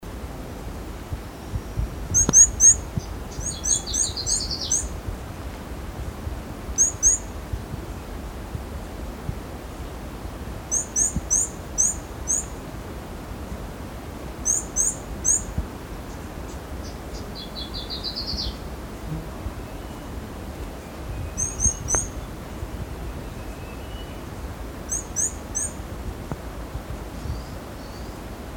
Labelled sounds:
Hooded Mountain Tanager (Buthraupis montana)
- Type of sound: call
- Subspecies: cucullata
- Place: Zamora-Chinchipe: Reserva Tapichalaca, Ecuador
- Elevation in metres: 2640
- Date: 2023-11-01 09:23
- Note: Humid forest. Single bird foraging in canopy